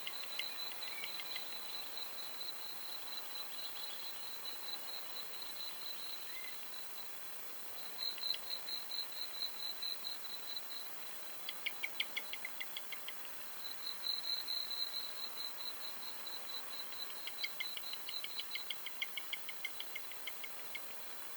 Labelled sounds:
Crested Honey Buzzard (Pernis ptilorhynchus)